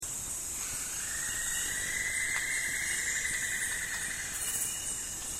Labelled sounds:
Cinnamon-throated Woodcreeper (Dendrexetastes rufigula)
- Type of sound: song
- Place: Sachavacayoc Lodge, Tambopata, Peru
- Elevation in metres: 270
- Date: 2003-09-25 5:45
- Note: dawn vocalization